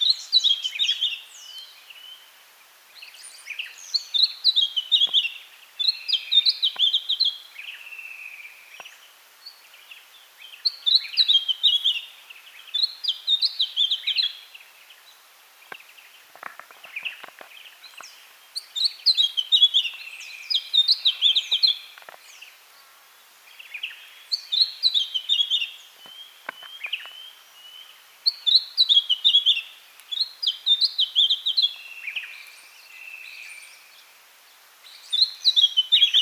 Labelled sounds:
Flame Robin (Petroica phoenicea)
- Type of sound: song